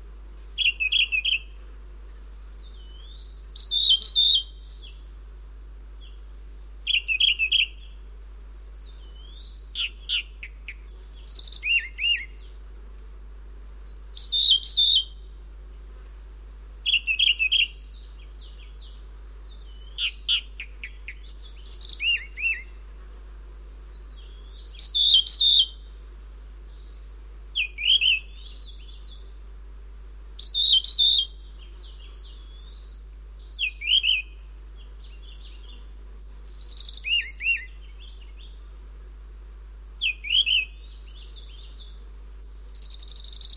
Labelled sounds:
Firethroat (Calliope pectardens)
- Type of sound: song